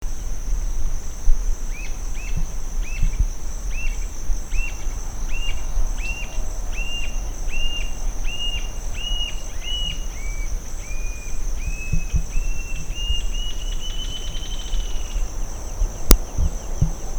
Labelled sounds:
Bluish-fronted Jacamar (Galbula cyanescens)
- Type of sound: call, song
- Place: Ramal Seringal Cachoeira, Xapuri, Acre, Brazil
- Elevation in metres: 260
- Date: 2013-06-22 08:30